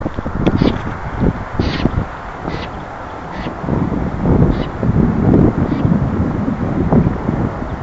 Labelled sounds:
Common Snipe (Gallinago gallinago)
- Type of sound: flight call
- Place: Abashevo, Russian Federation
- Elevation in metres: 150
- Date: 2011-09-14